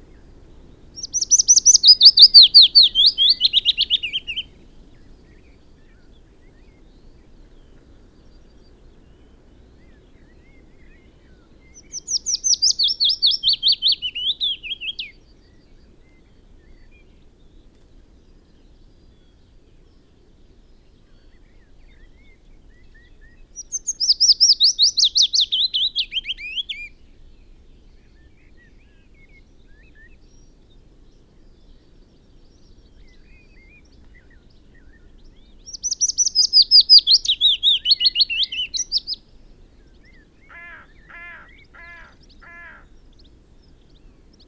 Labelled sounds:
Willow Warbler (Phylloscopus trochilus)
- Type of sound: song